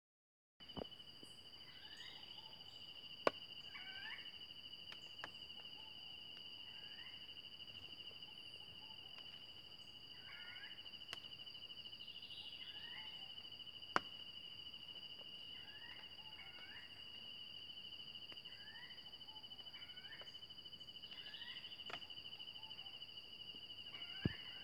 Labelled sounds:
Ruddy Foliage-gleaner (Clibanornis rubiginosus)
- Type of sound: call, interaction calls
- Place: RNA Arrierito Antioqueño, Anorí, Antioquia, Colombia
- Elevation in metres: 1800
- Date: 2016-09-27 08:30